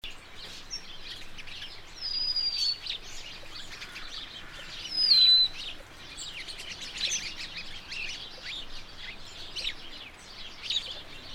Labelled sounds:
Golden-crowned Sparrow (Zonotrichia atricapilla)
- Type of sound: Recorded on a Marantz PMD661 recorder using a Sennheiser ME66 microphone. playback-used:no